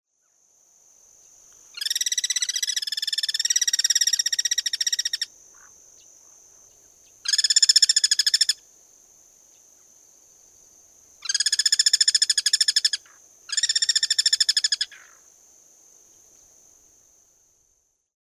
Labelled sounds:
Guira Cuckoo (Guira guira)
- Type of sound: alarm call
- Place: Estancia El Potrero, Gualeguaychu, Entre Rios, Argentina
- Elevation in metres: 55